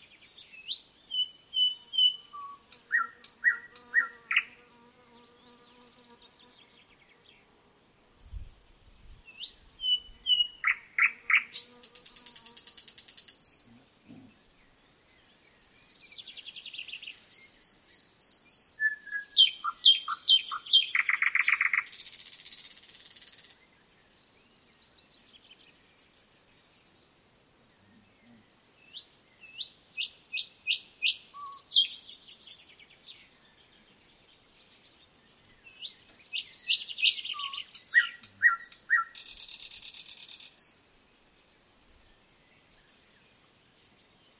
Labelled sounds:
Thrush Nightingale (Luscinia luscinia)
- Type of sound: song